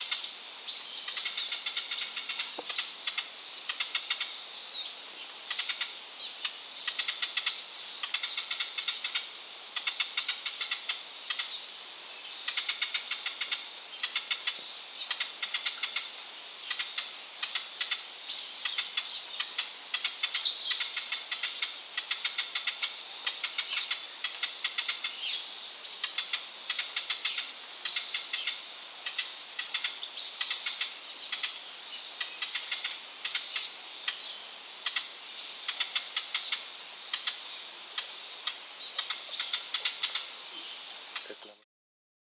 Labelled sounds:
Rufous-and-white Wren (Thryophilus rufalbus)
- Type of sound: call, song
- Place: Bocana de Puriscal, San José, Costa Rica
- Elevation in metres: 650
- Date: 2018-09-29 08:00